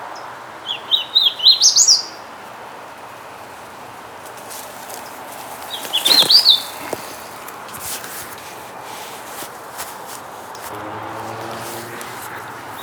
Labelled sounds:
Hooded Warbler (Setophaga citrina)
- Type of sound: song